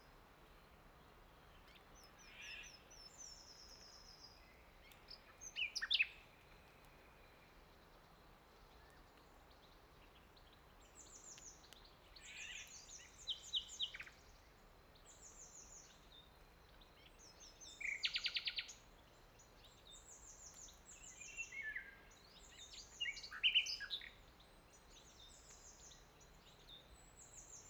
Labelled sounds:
Common Nightingale (Luscinia megarhynchos)
- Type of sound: song